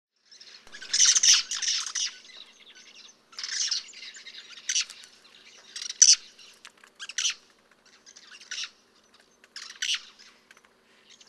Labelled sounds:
Plume-toed Swiftlet (Collocalia affinis)
- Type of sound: call
- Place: Area around Rafflesia Centre, Crocker Range, Sabah, Borneo, Malaysia
- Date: 2017-02-02 05:00
- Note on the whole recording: Calls at nest (pre-dawn)